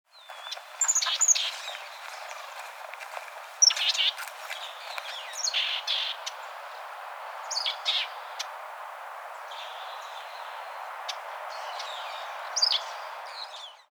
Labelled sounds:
Acacia Tit (Melaniparus thruppi)
- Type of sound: call
- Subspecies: barakae
- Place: Baringo Cliffs, Lake Baringo, Kenya
- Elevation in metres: 1000
- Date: 2018-11-04 09:00